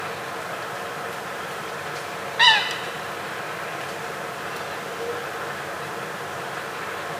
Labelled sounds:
Eurasian Coot (Fulica atra)
- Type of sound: nocturnal flight call
- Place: Montpellier, Hérault, Occitanie, France
- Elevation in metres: 40
- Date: 2022-04-27 01:27